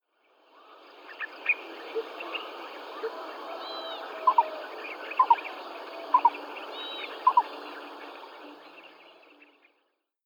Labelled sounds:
Lesser Coucal (Centropus bengalensis)
- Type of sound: song
- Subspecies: javanensis
- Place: Sabah Tea Gardens, Ranau, Sabah, Malaysia
- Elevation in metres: 460
- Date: 2017-12-25 16:55